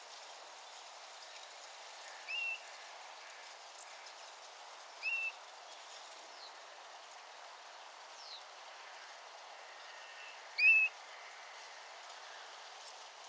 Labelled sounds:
European Golden Plover (Pluvialis apricaria)
- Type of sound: flight call
- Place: Arrondissement du Mans (near Neuville-sur-Sarthe), Sarthe, Pays de la Loire, France
- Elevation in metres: 120
- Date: 2023-10-14 10:00